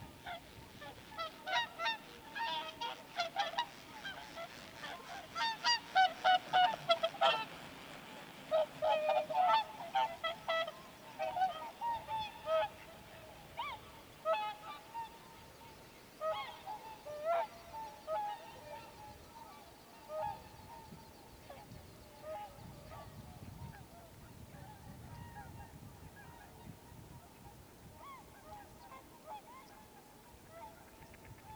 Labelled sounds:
Whooper Swan (Cygnus cygnus)
- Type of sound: flight call